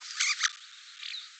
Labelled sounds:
Ring Ouzel (Turdus torquatus)
- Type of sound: call
- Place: Westbroek, De Bilt, Utrecht, Netherlands
- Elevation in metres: 0
- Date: 2015-04-15 16:30